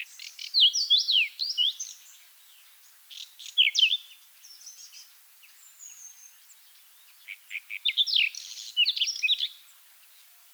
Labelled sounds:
Whinchat (Saxicola rubetra)
- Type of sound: song